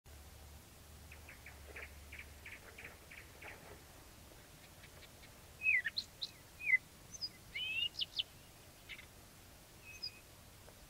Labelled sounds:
Blyth's Reed Warbler (Acrocephalus dumetorum)
- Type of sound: imitation, song
- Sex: male
- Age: adult
- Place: Vändra, Põhja-Pärnumaa Rural Municipality, Pärnu maakond, Estonia
- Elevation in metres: 40
- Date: 2021-05-28 01:00
- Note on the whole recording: Cleaned audio from self made noise and sometimes shortened pauses. Graveyard area in a small bush. Was lovely clear sky, starry sky and fog Viihdou the BRW